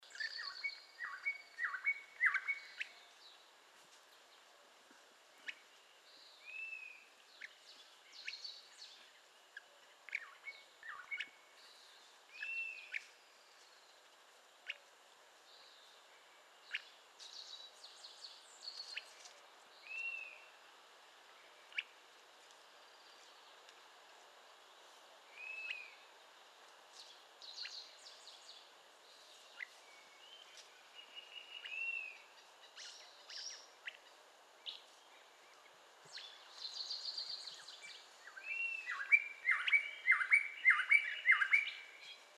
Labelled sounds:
Spotted Wren (Campylorhynchus gularis)
- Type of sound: song
- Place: Rancho Santa Barbara, Sonora, Mexico
- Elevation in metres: 1200
- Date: 2018-05-12 06:03